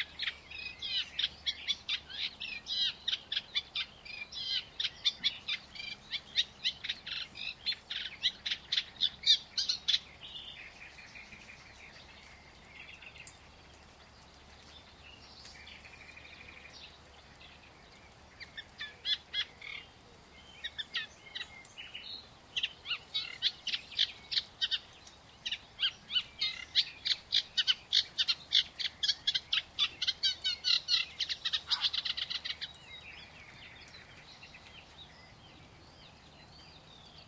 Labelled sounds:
Eurasian Reed Warbler (Acrocephalus scirpaceus)
- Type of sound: song